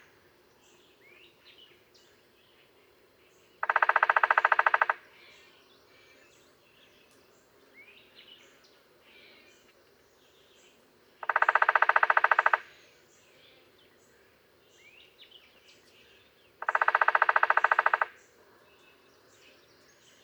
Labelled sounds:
Downy Woodpecker (Dryobates pubescens)
- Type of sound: drumming